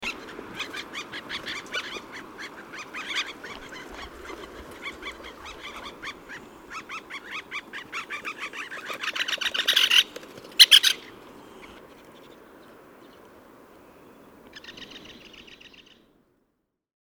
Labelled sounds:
Great Spotted Woodpecker (Dendrocopos major)
- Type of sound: rivalry between several
- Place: Stange, Innlandet, Norway
- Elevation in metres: 150
- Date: 2021-03-25 15:06